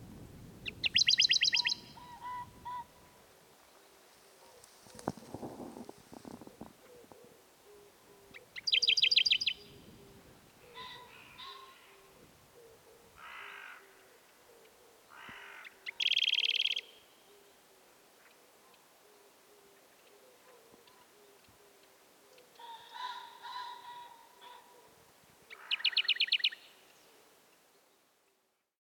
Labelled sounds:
Radde's Warbler (Phylloscopus schwarzi)
- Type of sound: song